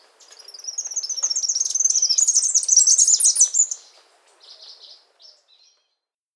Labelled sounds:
Three-striped Warbler (Basileuterus tristriatus)
- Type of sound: song
- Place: Amagusa Reserve Pichincha, Ecuador
- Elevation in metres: 1300
- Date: 2017-09-25 14:00